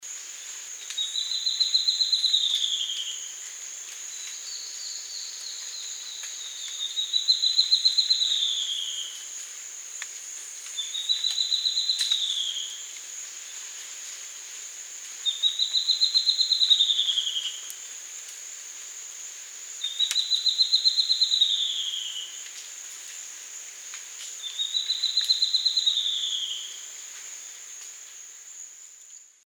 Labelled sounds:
Rufous-faced Antbird (Myrmelastes rufifacies)
- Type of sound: song
- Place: Pousada Thaimaçu. Rio São Benedito, Brazil
- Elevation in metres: 250
- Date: 2003-04-09 06:05
- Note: Waterlogged area around a stream in terra firme forest